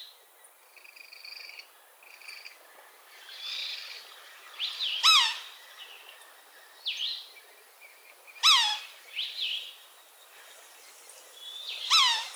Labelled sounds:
Red-naped Sapsucker (Sphyrapicus nuchalis)
- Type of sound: alarm call